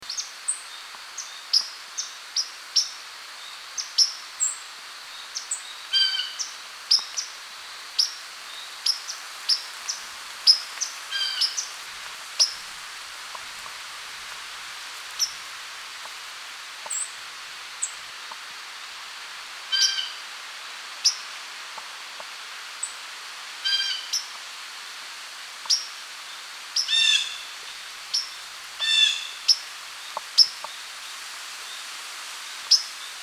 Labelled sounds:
White-throated Sparrow (Zonotrichia albicollis)
- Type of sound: call
- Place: Cobb Lake area, Norvell Township, Jackson County, Michigan, United States
- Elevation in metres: 300
- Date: 2016-09-30 13:55